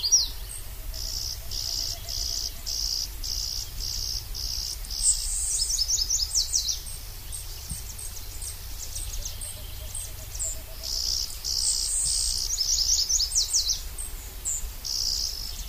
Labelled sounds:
Clay-colored Sparrow (Spizella pallida)
- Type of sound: song